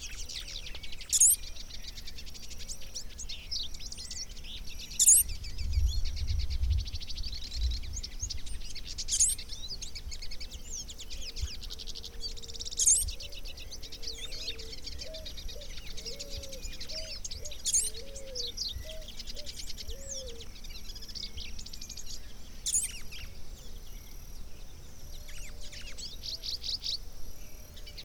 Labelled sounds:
Swallow Tanager (Tersina viridis)
- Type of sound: song